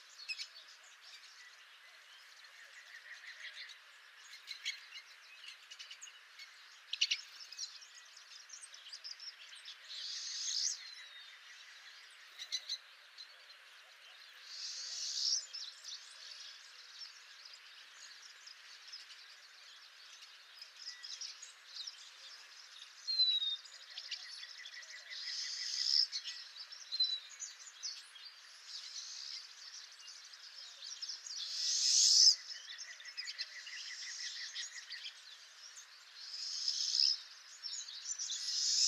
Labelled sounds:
Pine Siskin (Spinus pinus)